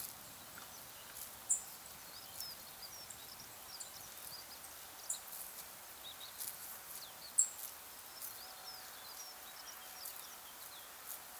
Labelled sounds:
Song Thrush (Turdus philomelos)